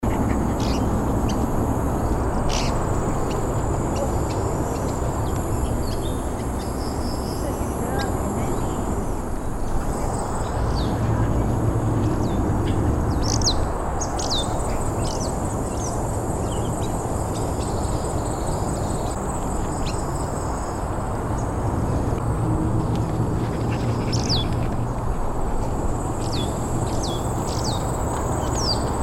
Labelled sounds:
Pacific Swallow (Hirundo tahitica)
- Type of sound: flight call
- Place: Bukit Timah Nature Reserve, Singapore
- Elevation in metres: 60
- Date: 2017-05-01 18:00